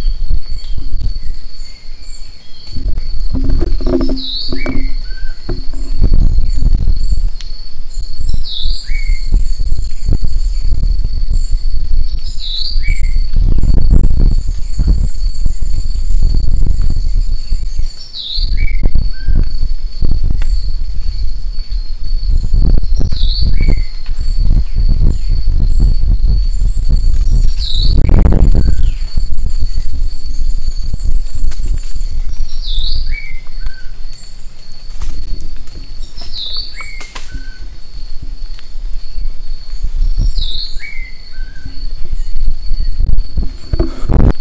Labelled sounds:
White-breasted Wood Wren (Henicorhina leucosticta)
- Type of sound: song